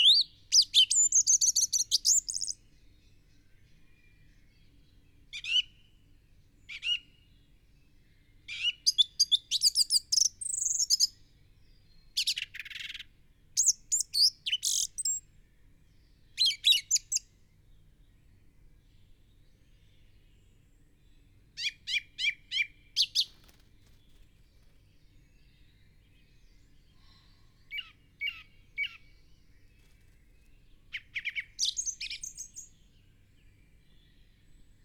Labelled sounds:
Song Thrush (Turdus philomelos)
- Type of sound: song